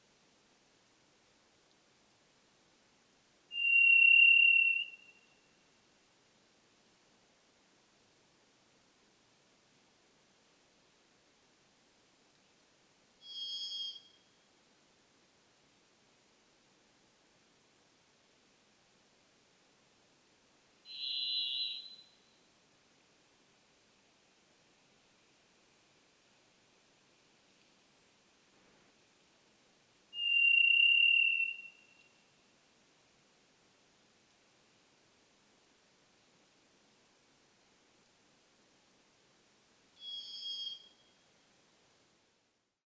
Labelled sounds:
Varied Thrush (Ixoreus naevius)
- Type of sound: song